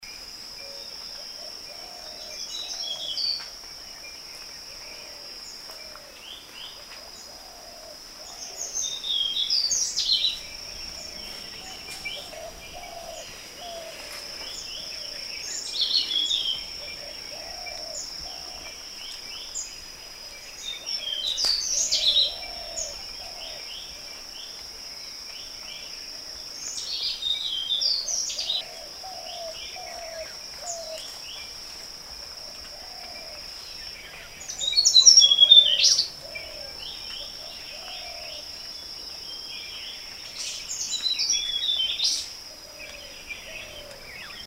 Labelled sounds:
Pale-chinned Blue Flycatcher (Cyornis poliogenys)
- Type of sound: song
- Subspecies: poliogenys
- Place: Tea plantation, Golaghat, Assam, India
- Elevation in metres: 80
- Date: 2012-11-24 11:30